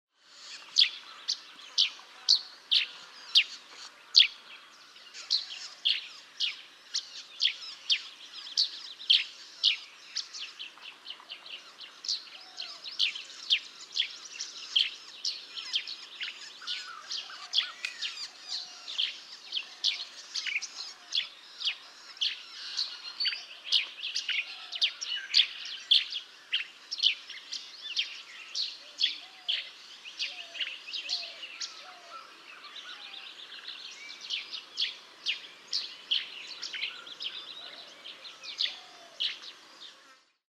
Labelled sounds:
Yellow-throated Sparrow (Gymnoris xanthocollis)
- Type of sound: song
- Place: Mysore-Ooty Rooad, The Nilgiris County, Tamil Nadu, India
- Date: 2017-04-18 8:30